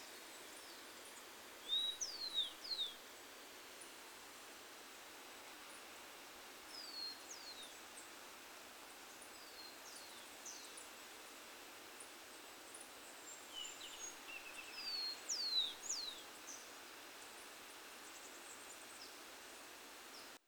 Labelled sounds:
Rufous-collared Sparrow (Zonotrichia capensis)
- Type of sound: song
- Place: Moravia (Aranzazu, Caldas), Colombia
- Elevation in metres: 2800
- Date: 2024-03-01 11:34
- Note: vocalizando en árbol en potrero con árboles y arbustos dispersos, aledaño a cañada arbolada y bosque